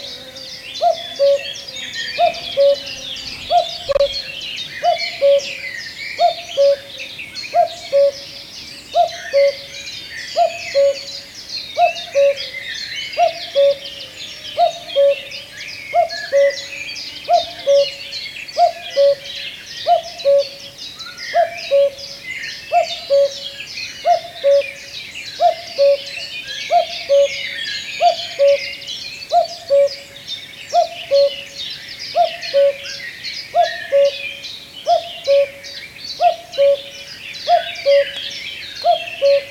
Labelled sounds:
Common Cuckoo (Cuculus canorus)
- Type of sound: song